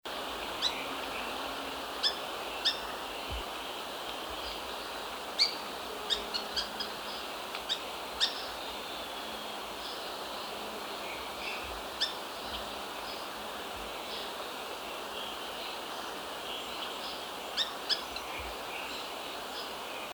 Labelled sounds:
White-throated Spadebill (Platyrinchus mystaceus)
- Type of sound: call
- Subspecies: mystaceus
- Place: inland from Joinville ('Santo do Pirai'), Santa Catarina [approx location], Brazil
- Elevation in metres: 20
- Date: 1997-12-14